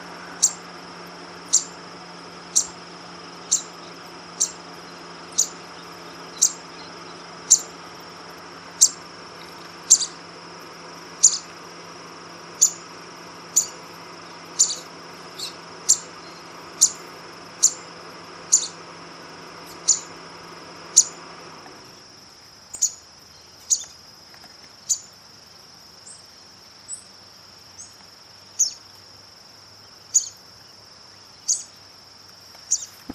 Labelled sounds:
Double-collared Seedeater (Sporophila caerulescens)
- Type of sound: call
- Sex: female
- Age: adult
- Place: Setor Samambaia, mata seca, perto da UFG-Agronomia, Goiânia-Goiás, Brazil
- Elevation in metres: 750
- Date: 2020-06-13 9:20